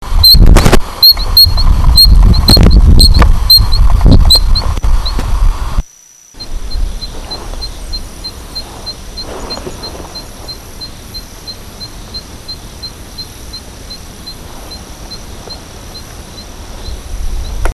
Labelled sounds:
Dwarf Tinamou (Taoniscus nanus)
- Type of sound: song
- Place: Corrego Cristal, Cristalina, Goias, Brazil
- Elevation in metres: 860
- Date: 2008-12-07 17:25
- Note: Campo limpo, cerrado secundário-femea e macho cantando